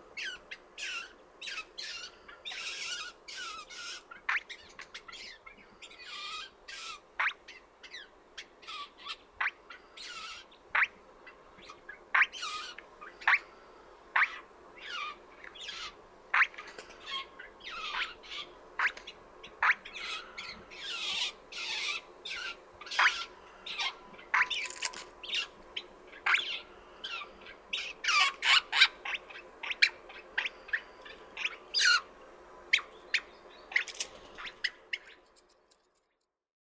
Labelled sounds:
Siberian Jay (Perisoreus infaustus)
- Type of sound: song